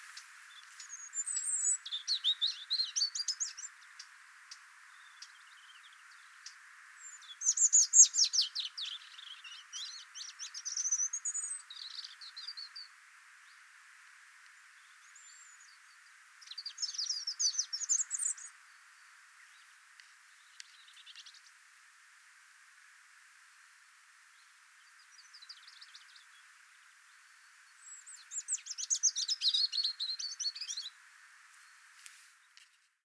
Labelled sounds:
European Robin (Erithacus rubecula)
- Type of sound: song
- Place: Stockholm, Stockholm, Stockholms län, Sweden
- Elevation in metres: 20
- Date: 2016-09-18 08:30
- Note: Habitat: tight shrubbery with red berries Modified: high-pass filter